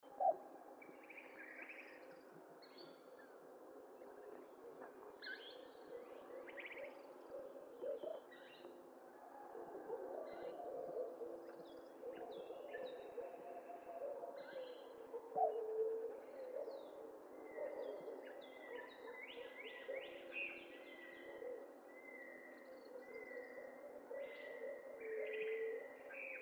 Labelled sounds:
Russet-crowned Motmot (Momotus mexicanus)
- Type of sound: call
- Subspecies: vanrossemi
- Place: Arroyo Uvalama, Álamos, Sonora, Mexico
- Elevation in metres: 400
- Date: 2018-05-10 05:18
- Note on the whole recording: 2nd recording of these individuals; (XC446469, XC446470, XC446471, XC446473)